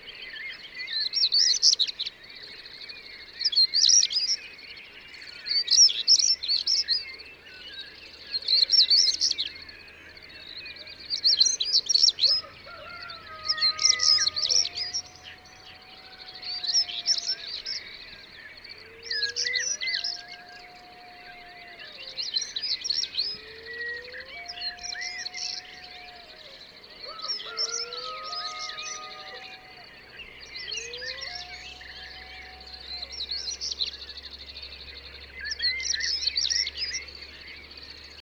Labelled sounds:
European Stonechat (Saxicola rubicola)
- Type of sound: song